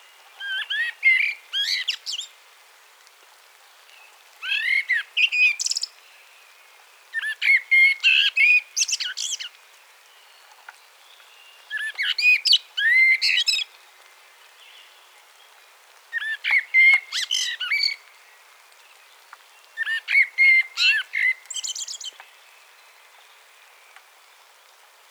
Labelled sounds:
Common Blackbird (Turdus merula)